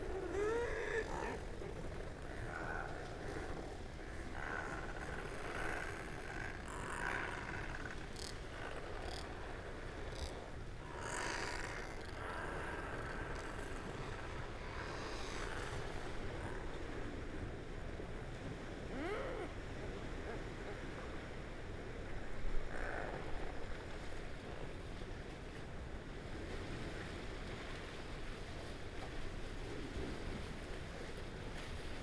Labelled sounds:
Razorbill (Alca torda)
- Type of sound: call
- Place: Marloes and St. Brides, Pembrokeshire, Wales, United Kingdom
- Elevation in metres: 10
- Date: 2016-05-16 17:36